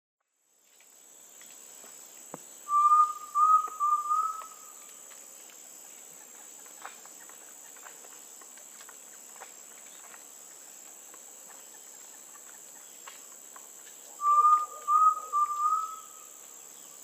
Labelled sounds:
Undulated Tinamou (Crypturellus undulatus)
- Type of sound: song
- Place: Senador Guiomard, Acre, Brazil
- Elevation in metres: 180
- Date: 2013-07-15 17:30